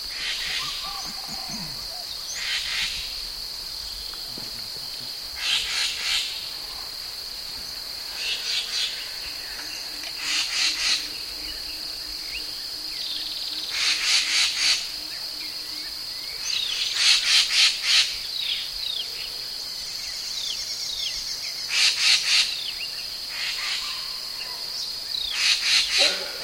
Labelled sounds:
Racket-tailed Treepie (Crypsirina temia)
- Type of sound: call
- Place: Tmat Boey, Preah Vihear Province, Cambodia
- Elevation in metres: 70
- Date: 2015-02-09 09:00